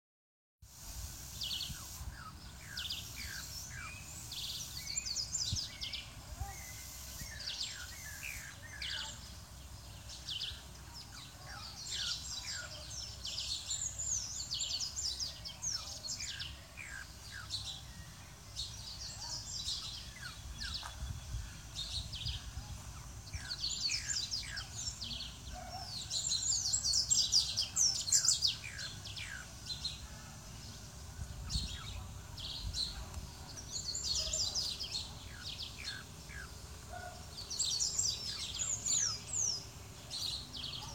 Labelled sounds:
Brown Cacholote (Pseudoseisura lophotes)
- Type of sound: call
- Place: Vera, Vera, Santa Fe, Argentina
- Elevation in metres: 60
- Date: 2015-12-27 11:50
- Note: Se observan dos aves, macho y hembra? Uno tiene cresta y el otro no parece tenerla. Grabación no modificada. Habitat: En la rama más alta de Eritrina Crista Galli (Ceibo) a 8 metros de altura aproximadamente, con posible nido a la vista. Zona de viveros y quintas con muchos árboles altos y añosos y vegetación exuberante. Posible llamada de alerta de tono bajo mientras el observador no se mueve, luego cuando se toma un video emiten gritos de tono alto, posiblemente de alarma. Nunca pierden de vista al observador. Luego una de las aves vuela hacia otro árbol cercano. La que no vuela parece estar buscando insectos en la corteza ya que cae un trozo de ella cerca del observador ( ¿agresión? ). Clima caluroso con algunas nubes. Temperatura 35 grados centígrados aproximadamente. Alta humedad